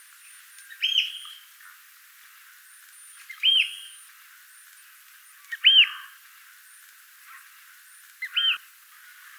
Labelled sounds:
Eurasian Oystercatcher (Haematopus ostralegus)
- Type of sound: flight call
- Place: Orbetello, Provincia di Grosseto, Toscana, Italy
- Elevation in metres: 0
- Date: 2015-03-22 14:00